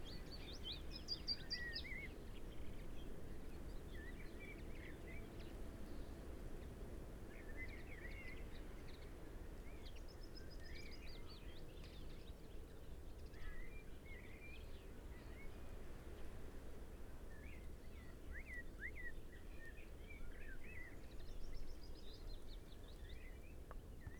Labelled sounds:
Willow Warbler (Phylloscopus trochilus)
- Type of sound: song